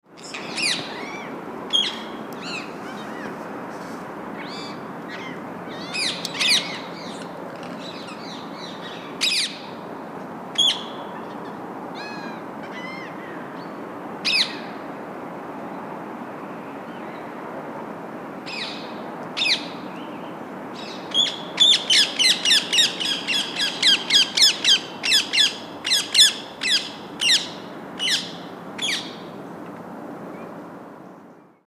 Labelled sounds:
Rose-ringed Parakeet (Psittacula krameri)
- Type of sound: call, song
- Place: Friesenheimer Insel, Mannheim, Germany
- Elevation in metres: 97
- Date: 2010-01-16 16:10
- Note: two perched birds calling and chatting, then flying about calling